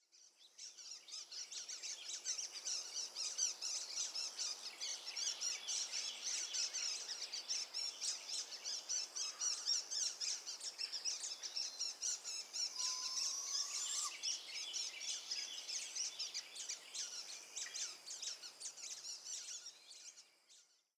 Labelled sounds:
Blue-grey Gnatcatcher (Polioptila caerulea)
- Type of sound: alarm call
- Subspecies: caerulea
- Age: adult
- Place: Skidaway Island, Chatham County, GA USA, United States
- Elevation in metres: 3
- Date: 2021-05-20 08:00
- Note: This flock was disturbed by the presence of two recently fledged Barred Owls. They were unseen in a dense shrub. I was trying not to disturb the owls